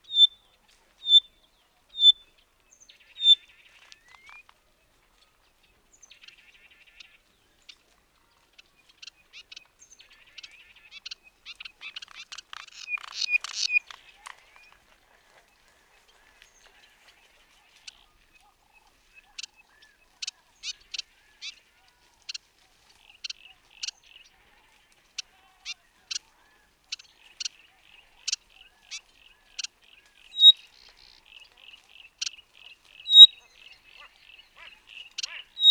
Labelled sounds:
Pygmy Batis (Batis perkeo)